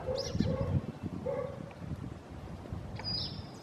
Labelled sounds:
Cape Wagtail (Motacilla capensis)
- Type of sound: call
- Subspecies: capensis
- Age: adult
- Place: City of Cape Town (near Cape Town), City of Cape Town Metropolitan Municipality, Western Cape, South Africa
- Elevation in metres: 110
- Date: 2023-03-10 08:30